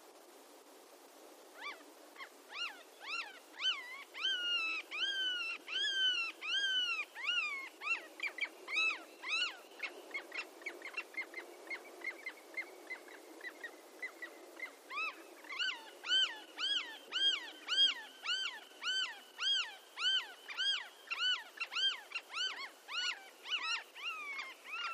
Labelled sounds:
Long-tailed Jaeger (Stercorarius longicaudus)
- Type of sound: call
- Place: Sushana Ridge, Alaska, United States
- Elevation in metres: 1211
- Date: 2012-06-11 20:08
- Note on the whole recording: Open, sub-alpine wet tundra habitat with intermittent 'castles' of rock outcroppings. A group of about about 10 jaegers were observed during a maintenance visit to the sound station on the previous day. Amplified by +15 dB, 7th Order Butterworth Highpass at 350 Hz